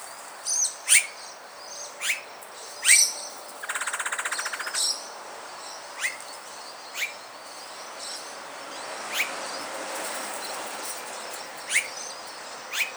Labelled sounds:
Blue-faced Honeyeater (Entomyzon cyanotis)
- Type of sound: begging call